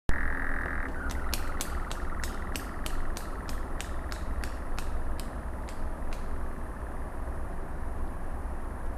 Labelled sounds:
European Nightjar (Caprimulgus europaeus)
- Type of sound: wing clap
- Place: Oder-Spree (near Spreenhagen), Brandenburg, Germany
- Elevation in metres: 40
- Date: 2013-07-21 21:57